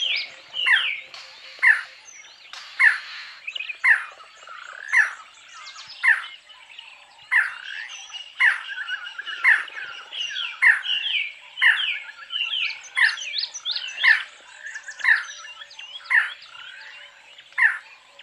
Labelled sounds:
Black-throated Barbet (Tricholaema melanocephala)
- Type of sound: call